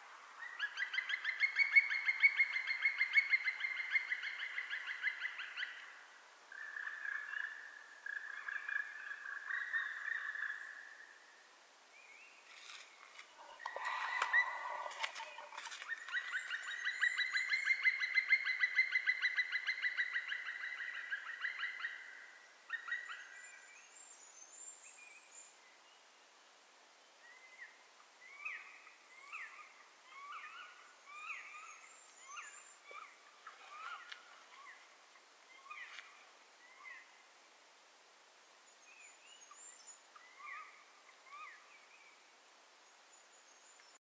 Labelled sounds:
Black Woodpecker (Dryocopus martius)
- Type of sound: call, flight call, song, conflict
- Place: Stolowe Mts. NP, Gmina Radków (near Radków), Powiat kłodzki, Województwo dolnośląskie, Poland
- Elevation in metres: 650
- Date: 2022-03-15 12:20